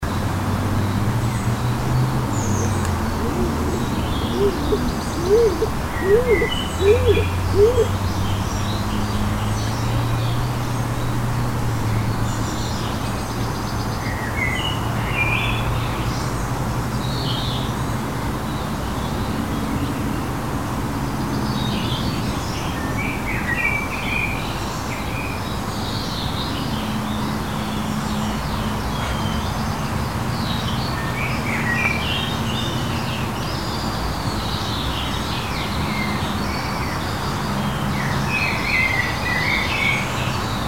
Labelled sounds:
Stock Dove (Columba oenas)
- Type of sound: song
- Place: Fairyhill, Denmark
- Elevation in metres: 40
- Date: 2021-07-04 12:54